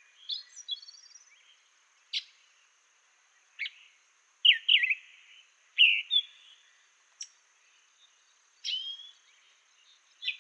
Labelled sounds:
Black Thrush (Turdus infuscatus)
- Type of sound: song